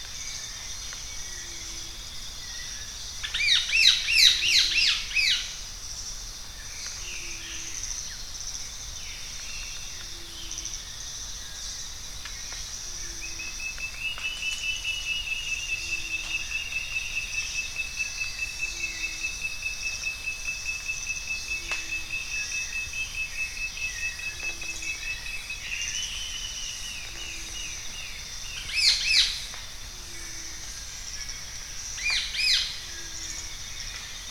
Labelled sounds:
White-collared Foliage-gleaner (Anabazenops fuscus)
- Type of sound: call